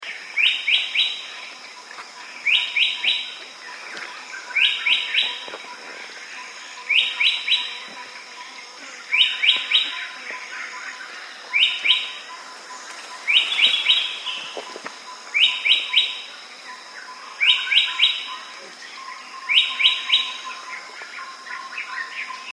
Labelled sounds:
Dusky Long-tailed Cuckoo (Cercococcyx mechowi)
- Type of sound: song
- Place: The Neck, Bwindi NP, Kinkiizi, Kanungu, Western Region, Uganda
- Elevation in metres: 1500
- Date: 2014-01-21